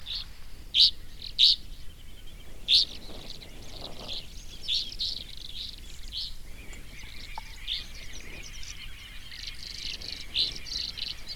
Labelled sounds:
White-rumped Swallow (Tachycineta leucorrhoa)
- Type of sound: call
- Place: Mostardas area, Rio Grande do Sul, Brazil
- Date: 2005-08-03 07:30
- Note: ID certainty 100%. (Archiv. tape 379 side B track 17 seq. B)